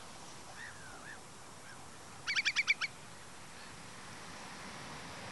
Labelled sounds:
Eurasian Whimbrel (Numenius phaeopus)
- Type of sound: nocturnal flight call
- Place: Coddstown, Wexford, County Wexford, Ireland
- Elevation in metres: 0
- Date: 2022-04-30 02:00